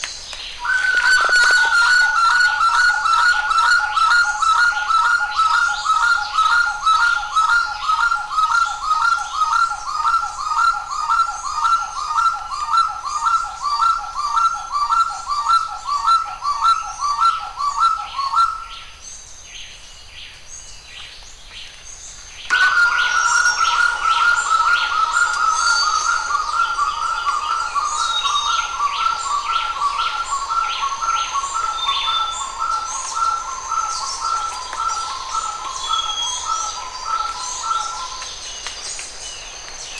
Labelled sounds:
Rufous-fronted Wood Quail (Odontophorus erythrops)
- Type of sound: duet
- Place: Silanche reserve, Pichincha, Ecuador
- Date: 2006-02-25 07:30
- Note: ID certainty 100%. (Archiv. tape 194 side B track 43 seq. A)